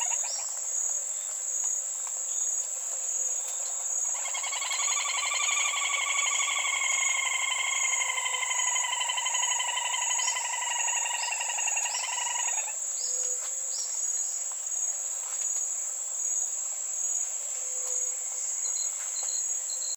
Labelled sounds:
Black-banded Crake (Laterallus fasciatus)
- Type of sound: song